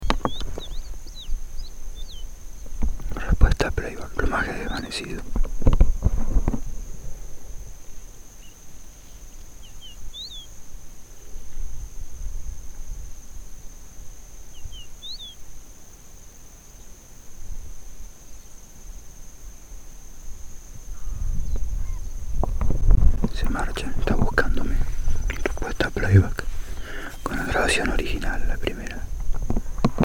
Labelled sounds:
Ibera Seedeater (Sporophila digiacomoi)
- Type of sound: song
- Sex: male
- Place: Estancia San Alonso (CLT), Corrientes, Argentina
- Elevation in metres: 60
- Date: 2011-02-20 08:00
- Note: Ind. 13 Sporophila digiacomoi sp. nov. (Lopez-Lanus 2015). BLL 306-011. Corte original total (especimen acustico para estudio)